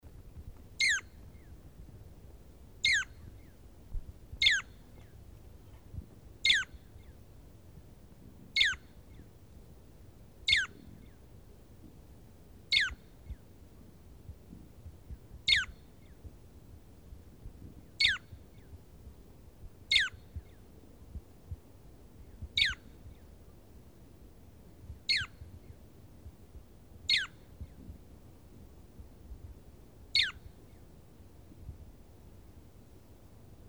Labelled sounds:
Tawny Antpitta (Grallaria quitensis)
- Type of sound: call
- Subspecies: quitensis
- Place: SW flank Volcan Chiles, 6 km W Tufiño, Carchi, Ecuador
- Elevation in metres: 3730
- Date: 1997-07-31 07:30
- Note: Natural calls from a bird that had flown into a bush. Espletia-dominated paramo. Bird collected (LSUMZ)